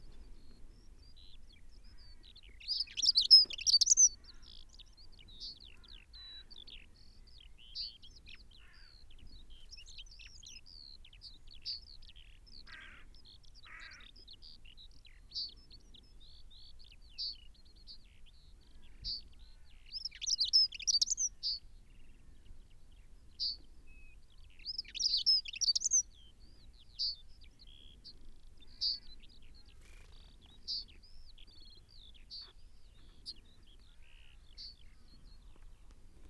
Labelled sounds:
Dunnock (Prunella modularis)
- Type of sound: song
- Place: Ryedale District (near West Lutton), North Yorkshire, England, United Kingdom
- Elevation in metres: 100
- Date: 2016-04-03 07:06